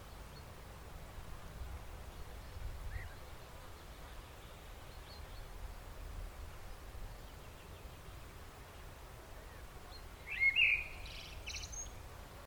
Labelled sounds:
Common Blackbird (Turdus merula)